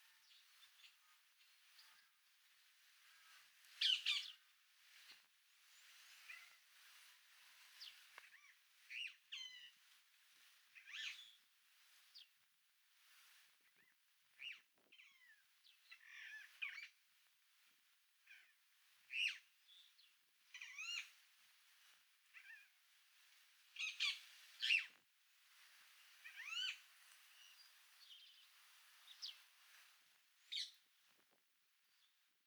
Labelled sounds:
Rose-ringed Parakeet (Psittacula krameri)